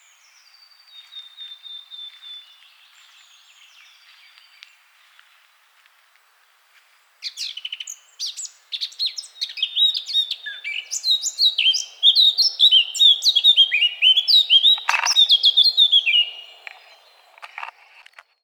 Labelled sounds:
Eurasian Blackcap (Sylvia atricapilla)
- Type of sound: song